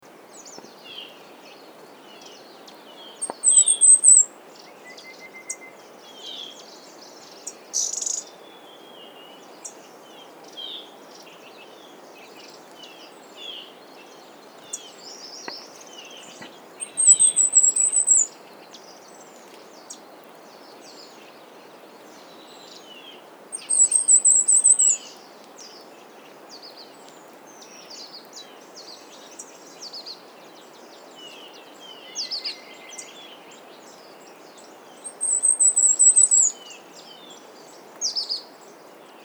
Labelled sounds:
Chestnut-crowned Warbler (Phylloscopus castaniceps)
- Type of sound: song
- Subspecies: castaniceps
- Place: Mishmi, above Hunli (3), Arunachal Pradesh, India
- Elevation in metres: 2350
- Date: 2013-04-08 14:57